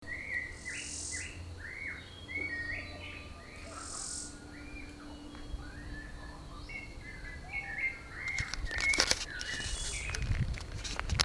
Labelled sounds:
Crescent-chested Warbler (Oreothlypis superciliosa)
- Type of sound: song
- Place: Montaña de Izopo, Francisco Morazán, Honduras
- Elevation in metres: 1600
- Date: 2016-05-05 16:30